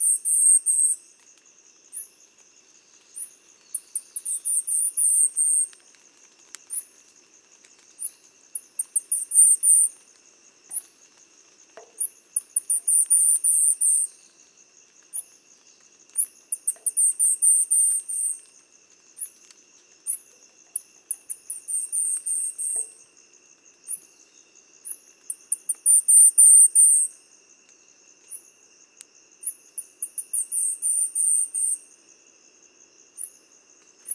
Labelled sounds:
Pectoral Sparrow (Arremon taciturnus)
- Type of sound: song